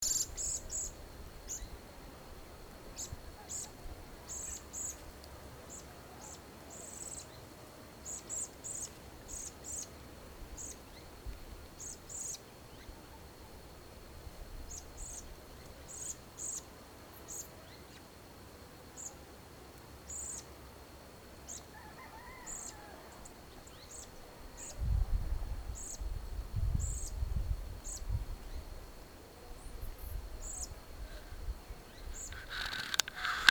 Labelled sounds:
Great Thrush (Turdus fuscater)
- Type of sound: call
- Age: juvenile
- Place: Andes, San Pedro de los Milagros, Antioquia, Colombia
- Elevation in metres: 2500
- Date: 2019-04-24 08:00